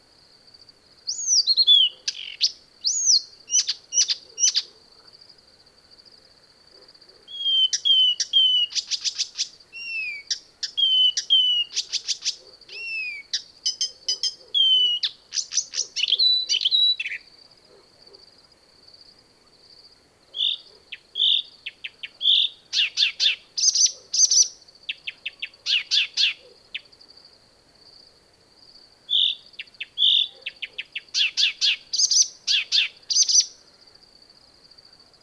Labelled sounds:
Blyth's Reed Warbler (Acrocephalus dumetorum)
- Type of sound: song